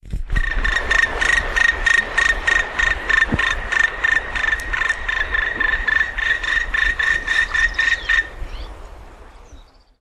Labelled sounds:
Black Woodpecker (Dryocopus martius)
- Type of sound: flight call
- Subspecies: khamensis
- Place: Bei Zha Forest Reserve, Qinghai, China
- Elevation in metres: 4000
- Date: 2013-06-20 09:30